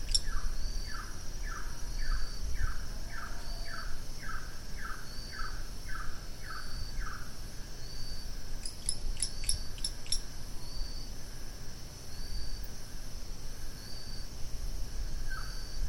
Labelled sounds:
American Barn Owl (Tyto furcata)
- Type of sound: call